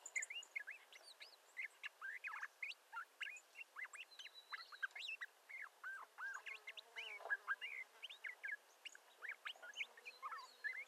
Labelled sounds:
Curve-billed Thrasher (Toxostoma curvirostre)
- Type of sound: whisper song